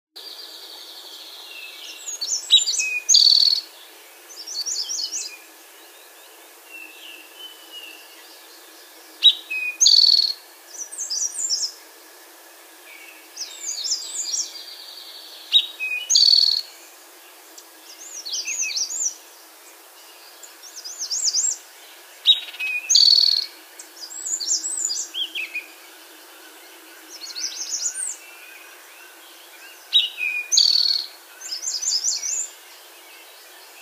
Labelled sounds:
American Redstart (Setophaga ruticilla)
- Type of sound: call, song
- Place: Elsen's Hill, DuPage County, Illinois, United States
- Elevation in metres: 240
- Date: 2016-05-11 07:28